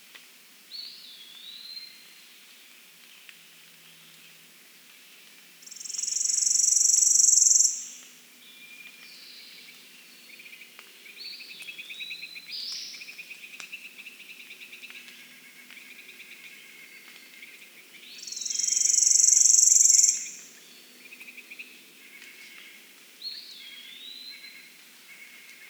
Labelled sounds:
Worm-eating Warbler (Helmitheros vermivorum)
- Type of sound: song